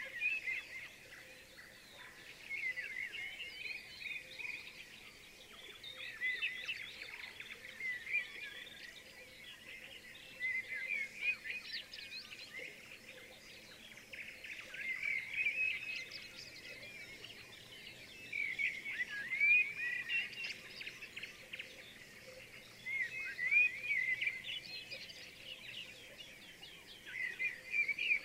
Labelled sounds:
Whinchat (Saxicola rubetra)